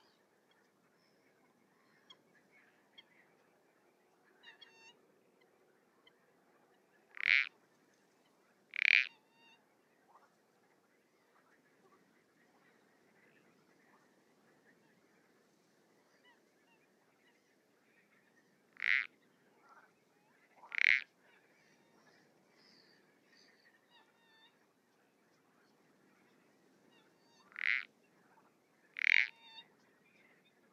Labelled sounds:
Parsley Frog (Pelodytes punctatus)
- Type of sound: advertisement call